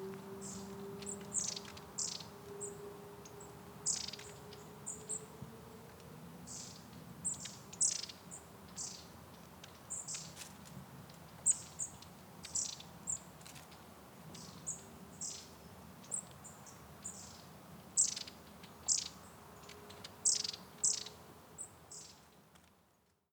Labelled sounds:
Long-tailed Tit (Aegithalos caudatus)
- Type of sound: call